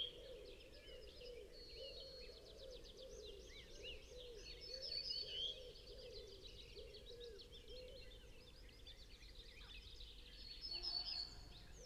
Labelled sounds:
Ortolan Bunting (Emberiza hortulana)
- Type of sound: song